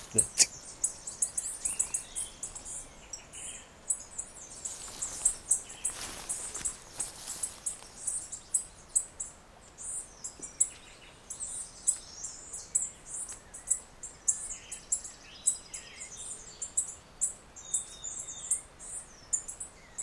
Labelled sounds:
Common Bush Tanager (Chlorospingus flavopectus)
- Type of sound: call